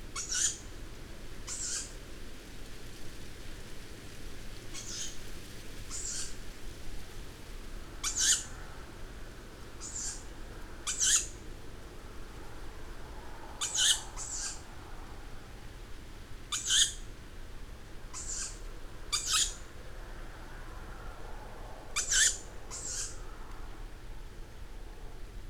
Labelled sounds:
Tawny Owl (Strix aluco)
- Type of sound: call